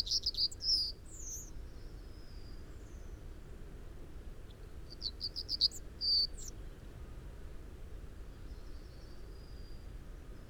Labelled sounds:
Yellowhammer (Emberiza citrinella)
- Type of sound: song